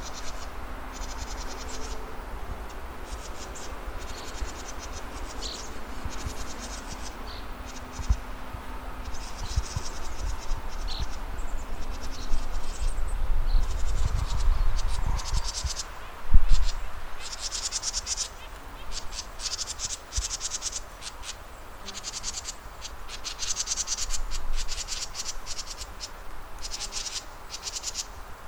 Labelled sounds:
House Wren (Troglodytes aedon)
- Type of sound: call